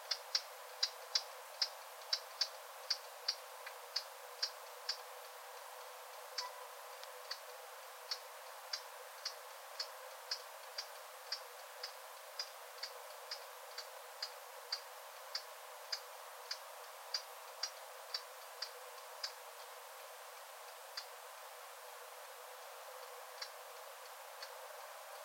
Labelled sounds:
Eurasian Blackcap (Sylvia atricapilla)
- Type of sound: alarm call